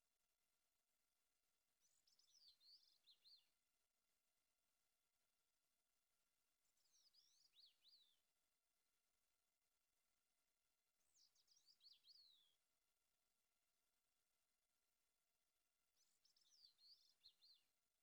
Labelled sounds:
Grey-cheeked Thrush (Catharus minimus)
- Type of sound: song